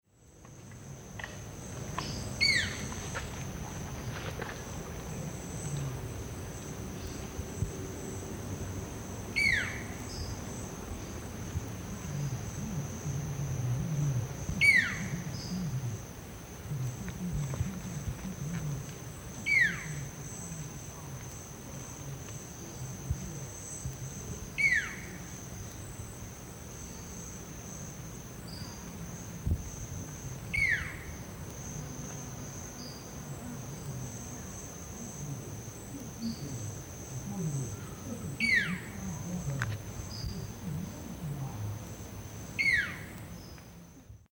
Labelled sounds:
Buff-throated Woodcreeper (Xiphorhynchus guttatus)
- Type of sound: call
- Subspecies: eytoni
- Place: Serra dos Carajás, Pará, Brazil
- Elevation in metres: 400
- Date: 2002-02-02 09:00
- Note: Calling from selectively logged river-edge forest